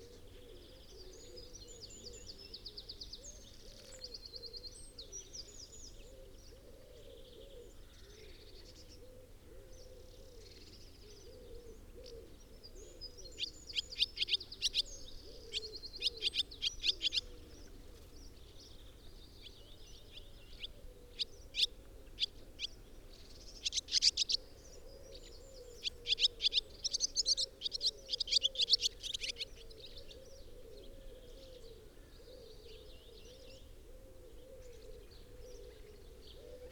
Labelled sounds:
Barn Swallow (Hirundo rustica)
- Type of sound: song